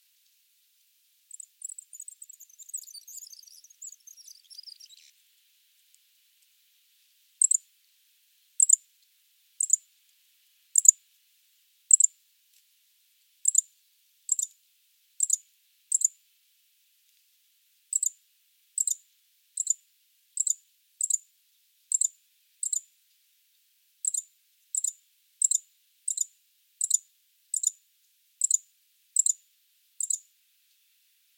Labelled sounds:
Santa Marta Wren (Troglodytes monticola)
- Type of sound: call, song
- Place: Laguna #3, Complejo de Lagunas de Sevilla, Sierra Nevada de Santa Marta, Ciénaga, Magdalena, Colombia
- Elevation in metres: 3800
- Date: 2016-12-18 08:30